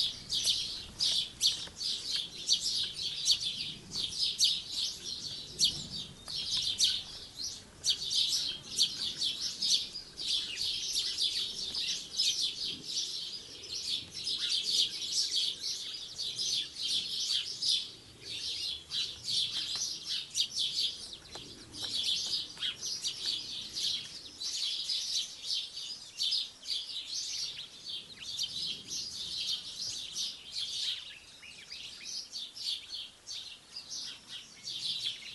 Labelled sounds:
House Sparrow (Passer domesticus)